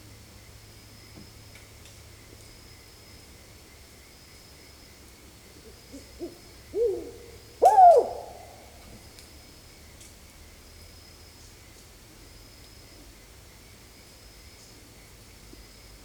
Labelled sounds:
Black-banded Owl (Strix huhula)